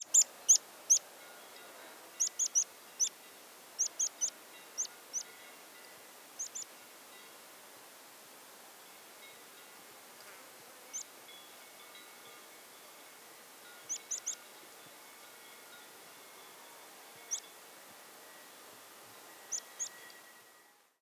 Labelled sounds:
Meadow Pipit (Anthus pratensis)
- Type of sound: flight call
- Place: Trizac, Cantal, Auvergne-Rhône-Alpes, France
- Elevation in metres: 1200
- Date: 2017-08-29 09:20